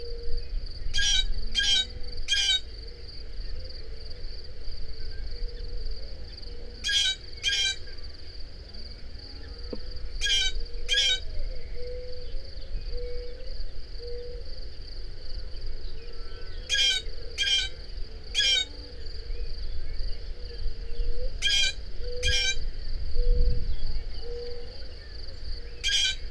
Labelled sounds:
Blue Jay (Cyanocitta cristata)
- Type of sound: call
- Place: Smoky Valley Ranch, south of Oakley, Logan County, Kansas, United States
- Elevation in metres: 844
- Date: 2018-06-20 07:30
- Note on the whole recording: Blue Jay calling from cottonwood on brushy hillside. Warm, breezy morning. Same bird as in XC421516